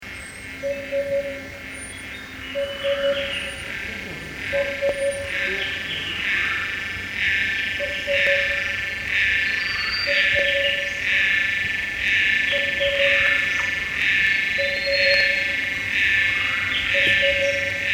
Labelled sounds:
Sunda Cuckoo (Cuculus lepidus)
- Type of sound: song
- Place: Mount Kinabalu, Sabah, Borneo, Malaysia